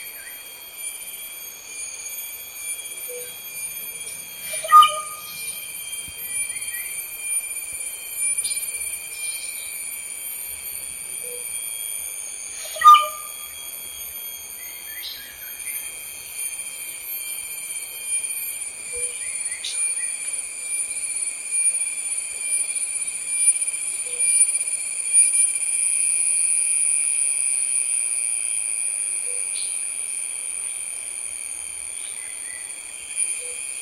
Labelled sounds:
Malayan Black Magpie (Platysmurus leucopterus)